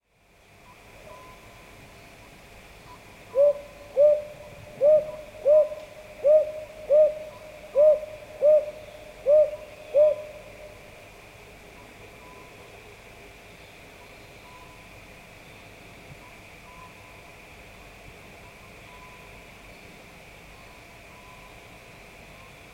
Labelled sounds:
Northern Boobook (Ninox japonica)
- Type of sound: song
- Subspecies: florensis
- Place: Muchinka, Russian Federation
- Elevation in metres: 160
- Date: 2016-05-19 00:42